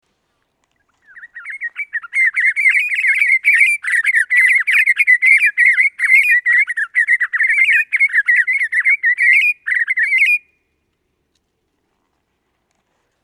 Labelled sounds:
Striped Honeyeater (Plectorhyncha lanceolata)
- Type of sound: song
- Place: Eulo Bore, Queensland, Australia
- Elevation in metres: 190
- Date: 2016-01-07 09:00